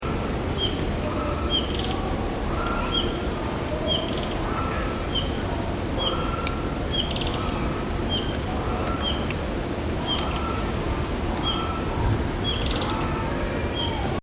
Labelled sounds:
Yellow-rumped Flycatcher (Ficedula zanthopygia)
- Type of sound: song
- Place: Singapore Zoo, Singapore
- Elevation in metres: 40
- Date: 2016-11-05 11:00